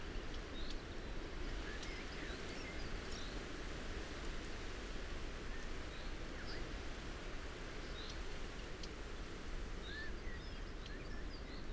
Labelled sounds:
Willow Warbler (Phylloscopus trochilus)
- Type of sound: song